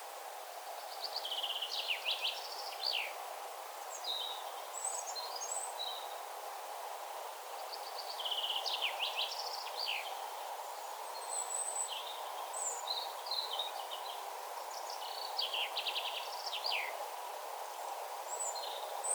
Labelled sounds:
European Robin (Erithacus rubecula)
- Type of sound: song